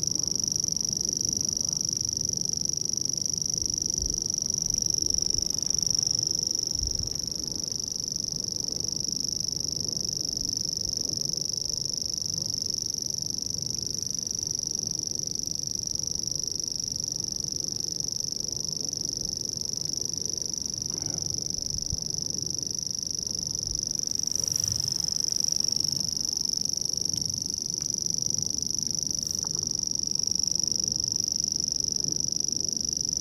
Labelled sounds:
Common Grasshopper Warbler (Locustella naevia)
- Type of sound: song